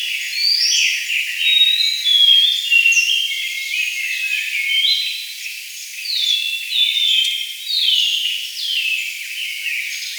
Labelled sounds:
Spot-throat (Modulatrix stictigula)
- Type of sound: call
- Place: Nyamigado camp (and day trips from here), Mafwemiro forest, Mpwapwa, Dodoma Region, Tanzania
- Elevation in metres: 1996
- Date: 2019-06-16 06:31